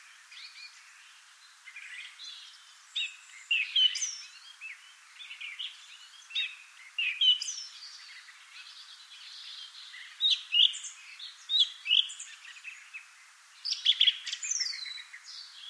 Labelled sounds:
Song Thrush (Turdus philomelos)
- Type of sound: song